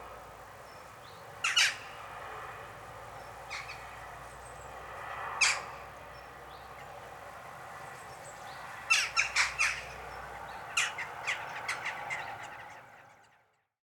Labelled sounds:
Western Jackdaw (Coloeus monedula)
- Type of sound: flight call